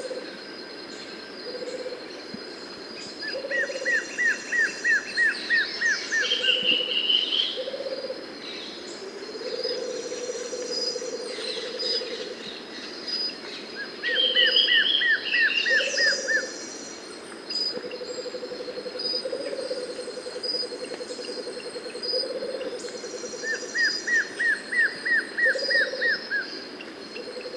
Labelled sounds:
White-bearded Antshrike (Biatas nigropectus)
- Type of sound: call